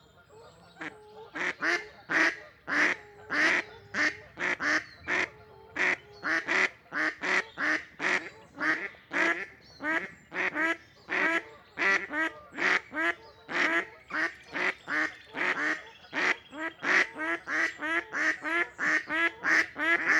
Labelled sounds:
Mallard (Anas platyrhynchos)
- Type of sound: call, flight call
- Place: Northumberland, England, United Kingdom
- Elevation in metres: 190
- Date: 2019-02-24 07:30